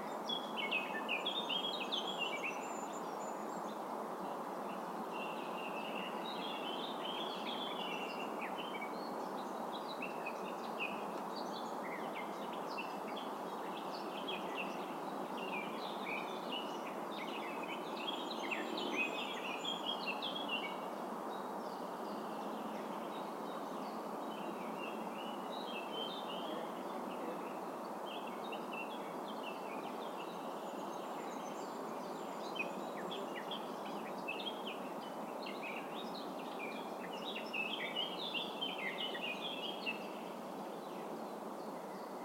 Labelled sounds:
Eurasian Blackcap (Sylvia atricapilla)
- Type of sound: song